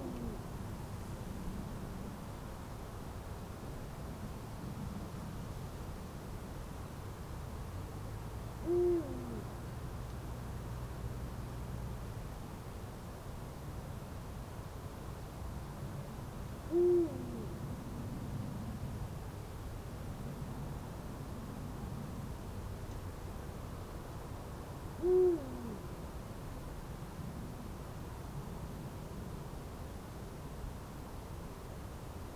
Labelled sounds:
Eurasian Eagle-Owl (Bubo bubo)
- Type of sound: song